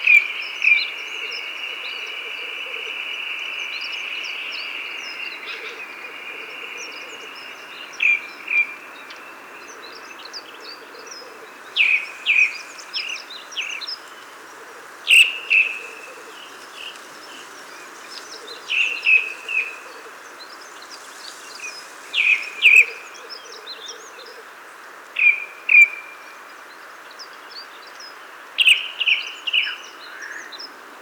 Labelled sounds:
Ring Ouzel (Turdus torquatus)
- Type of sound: song